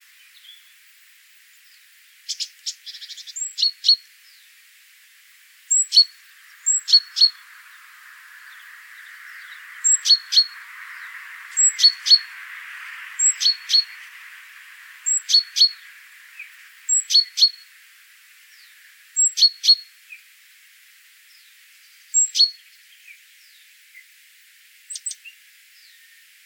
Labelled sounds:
Great Tit (Parus major)
- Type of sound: call
- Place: Neuburg-Schrobenhausen (near Neuburg), Oberbayern, Bayern, Germany
- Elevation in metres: 380
- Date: 2015-03-25 12:00